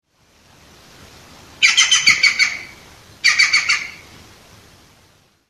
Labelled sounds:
European Green Woodpecker (Picus viridis)
- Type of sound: alarm call
- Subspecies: karelini
- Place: Slivata, Strelcha, Pazardzhik Province, Bulgaria
- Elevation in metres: 700
- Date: 2015-09-18 17:19